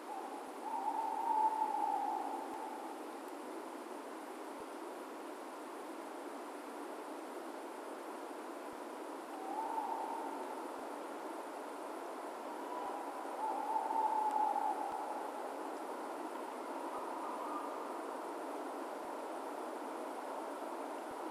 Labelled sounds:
Tawny Owl (Strix aluco)